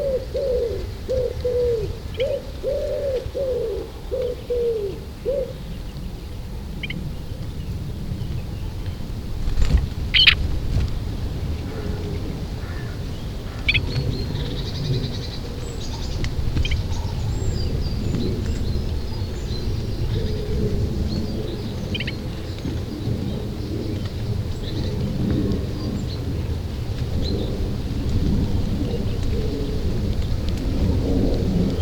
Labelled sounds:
Eurasian Blackcap (Sylvia atricapilla)
- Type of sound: call